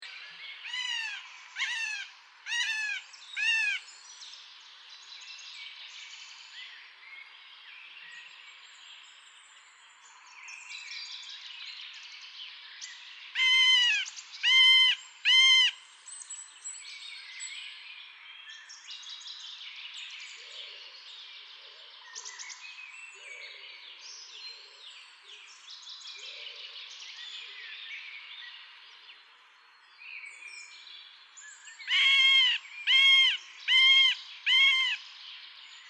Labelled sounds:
Middle Spotted Woodpecker (Dendrocoptes medius)
- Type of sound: song
- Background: (Achtergrond: Vink)
- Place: Waharday, Luxembourg, Belgium
- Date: 2007-03-16 09:10